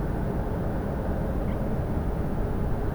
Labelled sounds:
Spotted Crake (Porzana porzana)
- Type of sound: nocturnal flight call
- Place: Châlons-en-Champagne, Marne, Grand Est, France
- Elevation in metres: 80
- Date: 2020-04-06 02:00